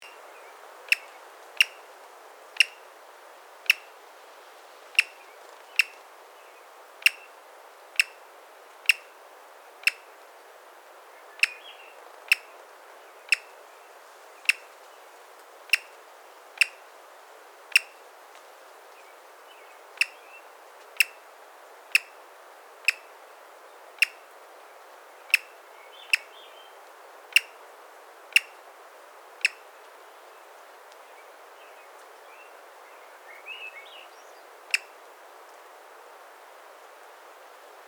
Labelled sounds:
Black-backed Woodpecker (Picoides arcticus)
- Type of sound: call
- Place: Jefferson Notch, Coos Co., New Hampshire, United States
- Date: 2008-06-24 17:30